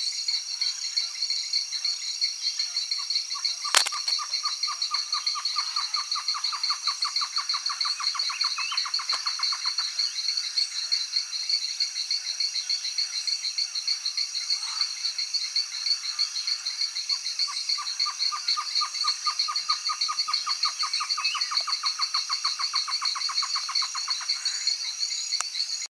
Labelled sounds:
Great Antshrike (Taraba major)
- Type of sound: song